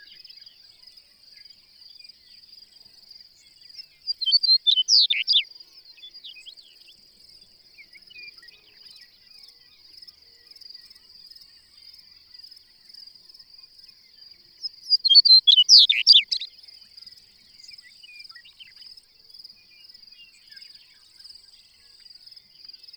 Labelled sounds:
Chestnut-collared Longspur (Calcarius ornatus)
- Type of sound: song